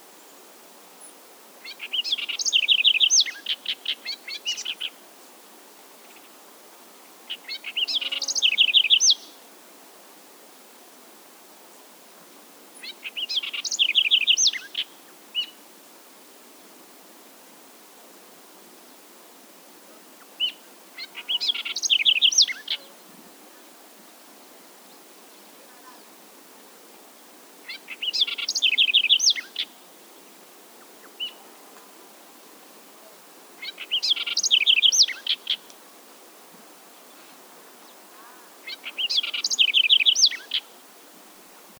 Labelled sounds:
House Wren (Troglodytes aedon)
- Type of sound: song